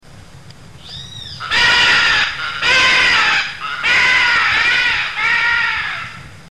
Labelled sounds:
Red-and-green Macaw (Ara chloropterus)
- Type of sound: song
- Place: Abobral river, Mato Grosso do Sul State, Brazil
- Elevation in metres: 90
- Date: 1993-08-01 09:00